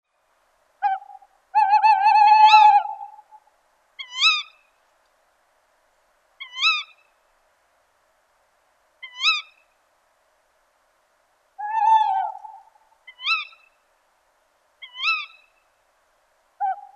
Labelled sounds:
Tawny Owl (Strix aluco)
- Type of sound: begging call, song
- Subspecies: aluco
- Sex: female, male
- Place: Gmina Bircza (near Bircza), przemyski, Województwo podkarpackie, Poland
- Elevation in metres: 280
- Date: 2017-03-11 19:10